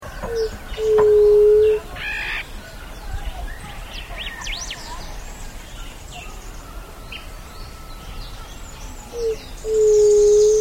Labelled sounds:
White-tipped Dove (Leptotila verreauxi)
- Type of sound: song
- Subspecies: chalcauchenia
- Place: Pampa Grande, Tariquia, Tarija, Bolivia
- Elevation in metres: 1050
- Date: 1992-10-06 7:45